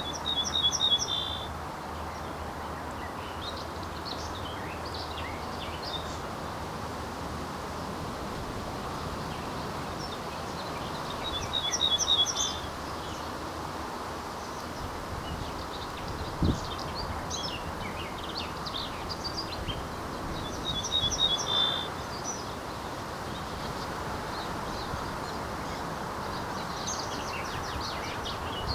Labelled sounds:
Ortolan Bunting (Emberiza hortulana)
- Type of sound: song